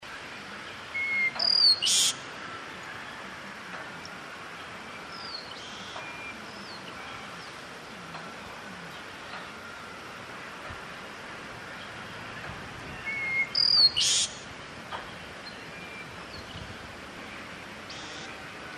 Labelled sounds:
Peruvian Meadowlark (Leistes bellicosus)
- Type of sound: song
- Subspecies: bellicosa
- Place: Hoya de Loja - Área Urbana, Ecuador
- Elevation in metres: 2100
- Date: 2013-05-22 08:30
- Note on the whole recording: Esta grabación corresponde al mismo individuo de la grabación XC134696